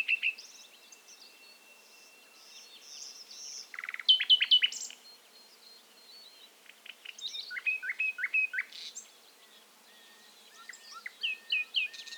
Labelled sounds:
Common Nightingale (Luscinia megarhynchos)
- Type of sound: song